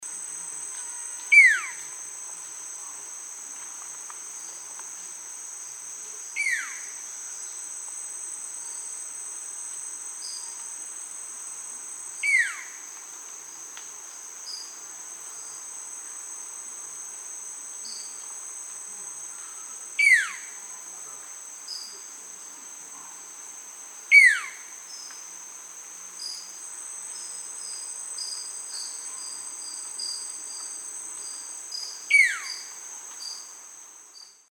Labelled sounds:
Buff-throated Woodcreeper (Xiphorhynchus guttatus)
- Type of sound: call
- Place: Serra dos Carajás. Rio Parauapebas, Brazil
- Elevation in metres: 160
- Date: 2002-01-28 13:47
- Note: Road close to rio Parauapebas - transitional forest